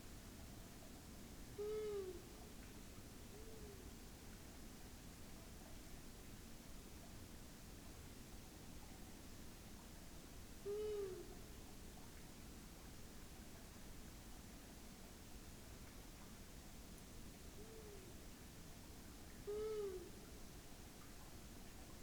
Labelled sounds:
Long-eared Owl (Asio otus)